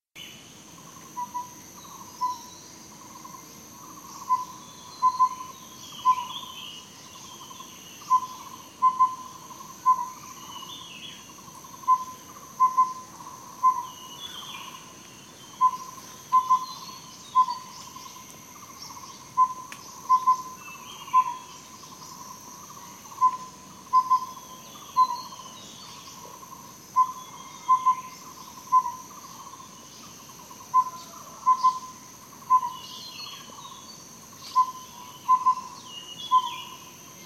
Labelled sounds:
Collared Owlet (Taenioptynx brodiei)
- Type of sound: call
- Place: Sun Moon Lake, Yuchi Township, Nantou County, Taiwan
- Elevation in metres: 800
- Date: 2013-04-16 06:30